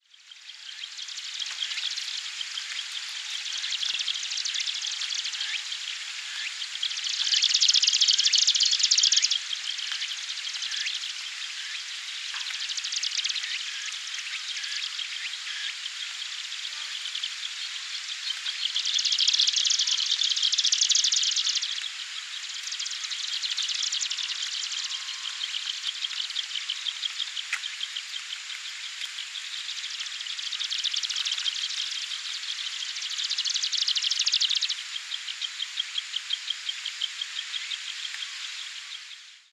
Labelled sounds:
Marsh Grassbird (Helopsaltes pryeri)
- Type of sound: song
- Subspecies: pryeri
- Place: Sasagawa Station (near Tonosho), Chiba Prefecture, Japan
- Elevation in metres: 0
- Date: 2014-08-24 09:30